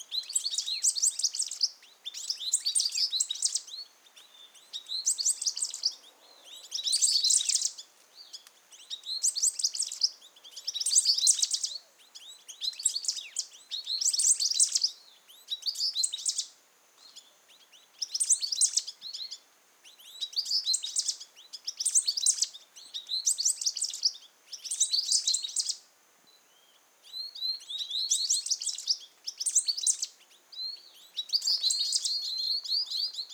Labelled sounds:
Plumbeous Euphonia (Euphonia plumbea)